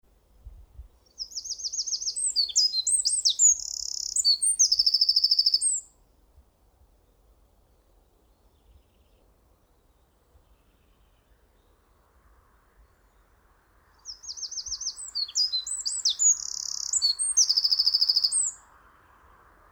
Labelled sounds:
Eurasian Wren (Troglodytes troglodytes)
- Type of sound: song
- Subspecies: troglodytes
- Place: Kootwijk, Netherlands
- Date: 2009-06-06 07:30